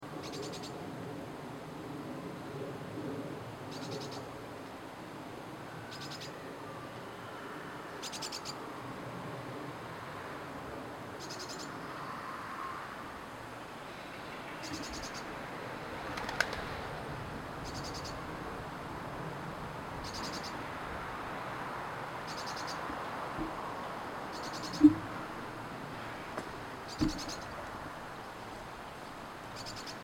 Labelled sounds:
Great Tit (Parus major)
- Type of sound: call
- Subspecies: newtoni
- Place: London Borough of Islington (near London), Greater London, England, United Kingdom
- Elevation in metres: 30
- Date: 2018-01-17 14:00